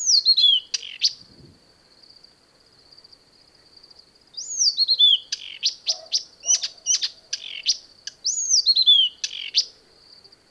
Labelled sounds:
Blyth's Reed Warbler (Acrocephalus dumetorum)
- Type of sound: song